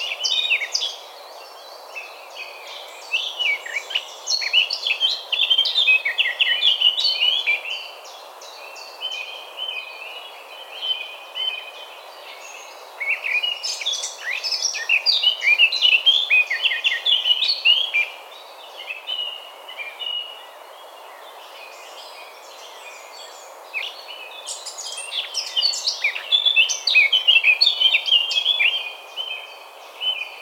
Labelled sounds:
Eurasian Blackcap (Sylvia atricapilla)
- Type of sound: song